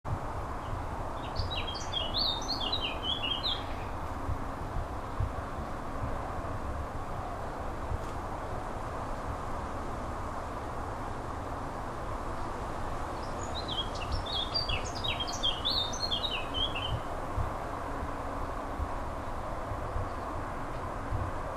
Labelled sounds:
Eurasian Blackcap (Sylvia atricapilla)
- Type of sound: song
- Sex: male
- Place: parque del alamillo, sevilla, andalucía, Spain
- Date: 2014-07-05
- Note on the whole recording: An urban park with natural mediterranean vegetation and a lake. Un gran parque periurbano con vegetación autóptona mediterránea y un lago